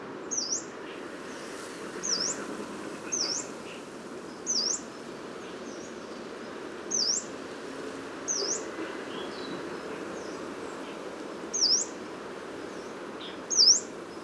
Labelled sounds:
Yellow-browed Warbler (Phylloscopus inornatus)
- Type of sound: call
- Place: Dongyin Jie-shou Memorial Hall, Taiwan
- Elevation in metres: 70
- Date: 2021-04-14 08:30